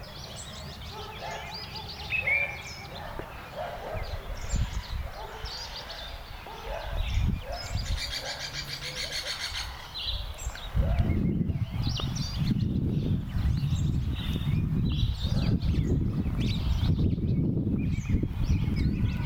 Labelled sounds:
Cardinal Woodpecker (Dendropicos fuscescens)
- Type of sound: call